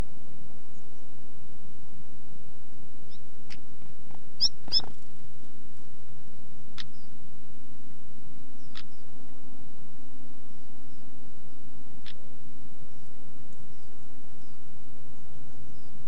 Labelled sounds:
European Stonechat (Saxicola rubicola)
- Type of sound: flight call
- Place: Carne, Wexford, County Wexford, Ireland
- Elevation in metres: 0
- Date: 2022-10-10 07:30